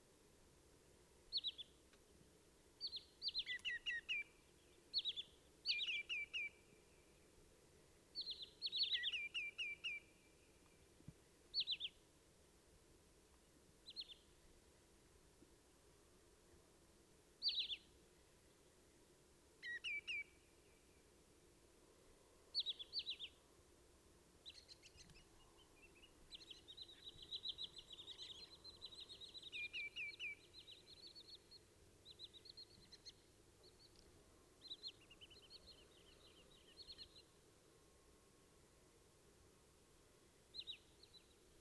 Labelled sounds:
Common Greenshank (Tringa nebularia)